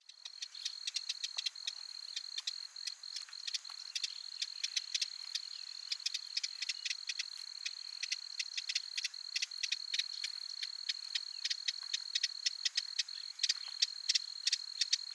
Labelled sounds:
Baikal Bush Warbler (Locustella davidi)
- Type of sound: call
- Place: Mae Ai, Mae Ai District, Chiang Mai, Thailand
- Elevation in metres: 440
- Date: 2021-12-27 08:00